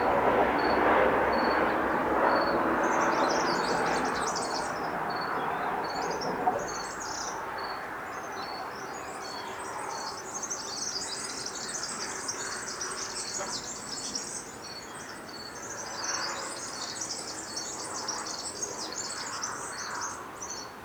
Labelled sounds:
European Serin (Serinus serinus)
- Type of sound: song